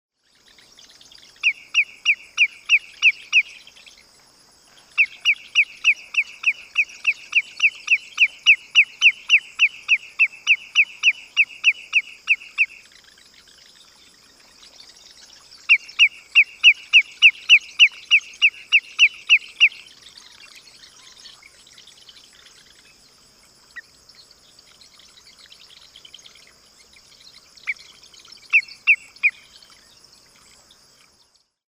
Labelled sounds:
Lesser Yellowlegs (Tringa flavipes)
- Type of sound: call
- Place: River Lakes Conservation Area near Viera, Brevard Co, Florida, United States
- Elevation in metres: 0
- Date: 2018-04-06 08:52